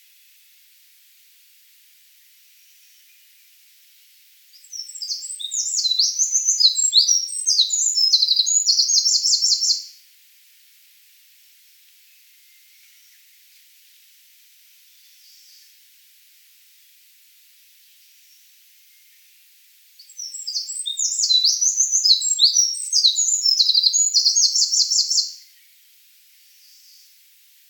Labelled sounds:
Eurasian Wren (Troglodytes troglodytes)
- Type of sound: song
- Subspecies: mosukei
- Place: Miyakejima, Tokyo, Japan
- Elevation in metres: 60
- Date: 2018-04-09 05:40